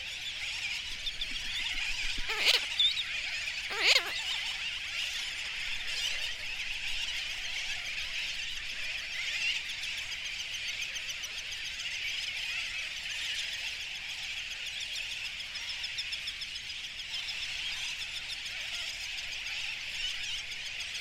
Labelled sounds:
Sooty Tern (Onychoprion fuscatus)
- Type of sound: call